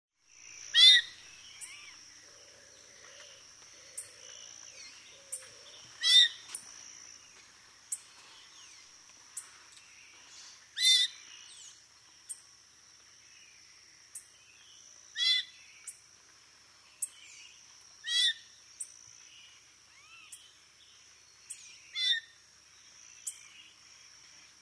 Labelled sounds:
Campina Thrush (Turdus arthuri)
- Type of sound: call
- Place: Flor de Inirida, Guainía, Colombia
- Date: 2021-11-22 05:15